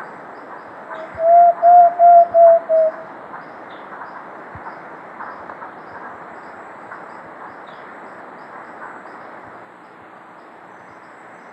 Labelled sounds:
Thrush-like Antpitta (Myrmothera campanisona)